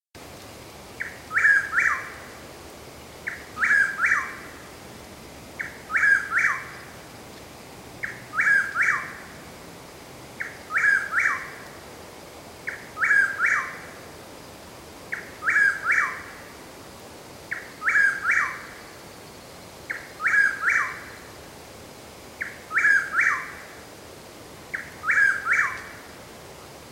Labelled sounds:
Chuck-will's-widow (Antrostomus carolinensis)
- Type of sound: song
- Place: Sharonville State Game Area, Norvell Township, Jackson, Michigan, United States
- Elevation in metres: 300
- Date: 2013-05-17 21:25